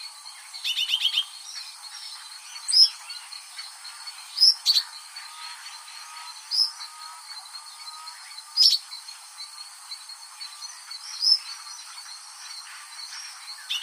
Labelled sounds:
Violaceous Euphonia (Euphonia violacea)
- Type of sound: call
- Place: Reserva Ecológica de Guapi Açu (REGUA), RJ, Brazil
- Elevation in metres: 30
- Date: 2015-11-26 18:50
- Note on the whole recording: different calls of a male